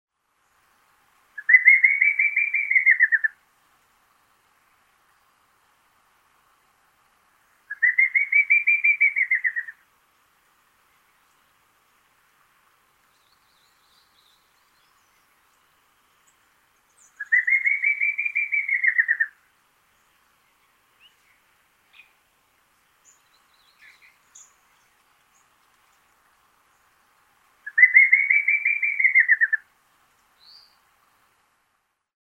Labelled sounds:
Spot-breasted Antvireo (Dysithamnus stictothorax)
- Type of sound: song
- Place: Parque Nacional Itatiaia (Hotel Simon), Rio de Janeiro, Brazil
- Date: 2004-02-24